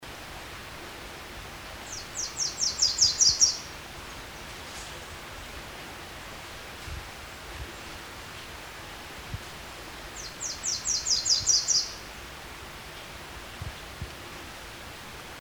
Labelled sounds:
Slate-throated Whitestart (Myioborus miniatus)
- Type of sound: song
- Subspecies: verticalis
- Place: Zamora-Chinchipe: above 'Cabañas Yankuam' 2 km S Las Orchideas, Nangaritza Valley, Ecuador
- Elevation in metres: 1300
- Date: 2010-08-07 09:05